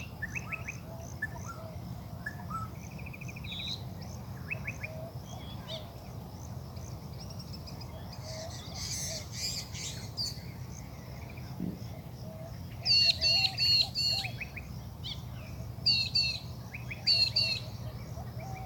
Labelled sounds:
Magpie-lark (Grallina cyanoleuca)
- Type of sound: flight call, song
- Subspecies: neglecta
- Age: adult
- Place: Charles Darwin University, Darwin Municipality, Northern Territory, Australia
- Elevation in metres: 10
- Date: 2021-04-22 07:25